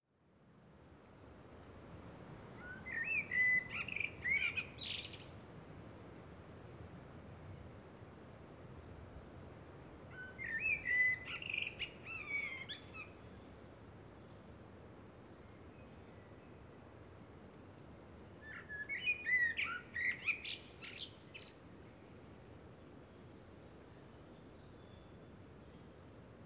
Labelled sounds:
Common Blackbird (Turdus merula)
- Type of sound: song
- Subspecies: merula
- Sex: male
- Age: adult
- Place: Naturpark Stromberg-Heuchelberg, Baden-Württemberg, Germany
- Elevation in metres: 300
- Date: 2023-04-02 16:51
- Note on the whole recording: "Forest Blackbird". Perched on tall tree. Transition zone (mixed forest, young deciduous forest, clearing). Windy